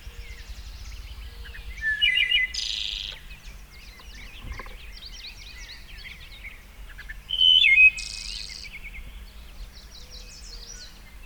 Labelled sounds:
Wood Thrush (Hylocichla mustelina)
- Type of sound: song